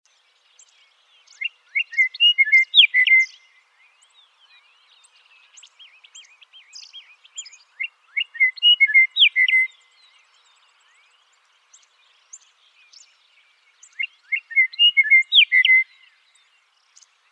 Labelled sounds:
Scott's Oriole (Icterus parisorum)
- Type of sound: dawn song
- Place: State Line Road, Hidalgo County, New Mexico, United States
- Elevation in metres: 1200
- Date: 2015-06-10 04:50
- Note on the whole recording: singing from 4m up on top of a tall, isolated yucca; several passing vehicles; same bird as recorded ealier and probably on prior dates; interval shortened with the bird on the top of a different yucca at 8:40; 2nd recording of this individual on this date